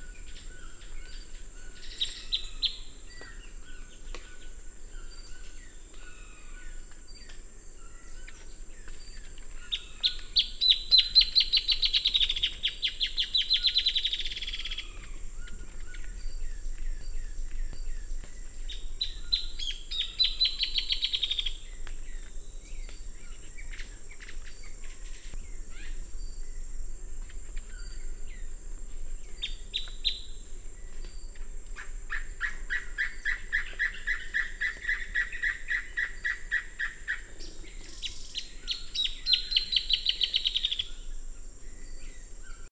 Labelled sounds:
Striated Antbird (Drymophila devillei)